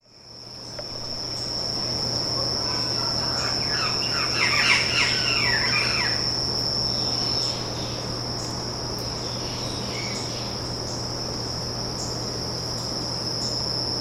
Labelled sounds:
White-fronted Amazon (Amazona albifrons)
- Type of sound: call
- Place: Santuario Bosque de Niebla, Mexico
- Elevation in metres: 1400
- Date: 2017-03-27 16:00